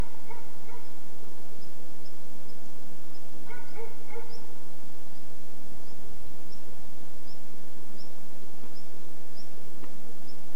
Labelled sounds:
Black Redstart (Phoenicurus ochruros)
- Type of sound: nocturnal flight call
- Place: Beaumont-lès-Valence, Drôme, Auvergne-Rhône-Alpes, France
- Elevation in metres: 150
- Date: 2020-04-01 22:13